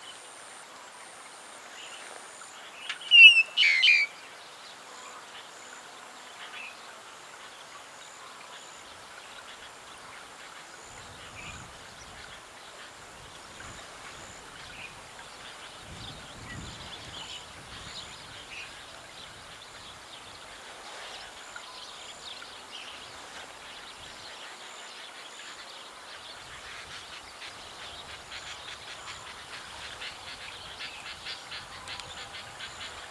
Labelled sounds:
Black-collared Starling (Gracupica nigricollis)
- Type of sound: song